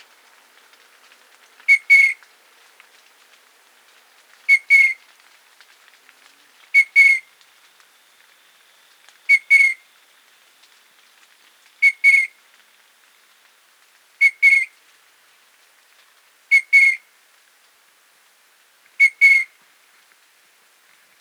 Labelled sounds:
Equatorial Antpitta (Grallaria saturata)
- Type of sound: song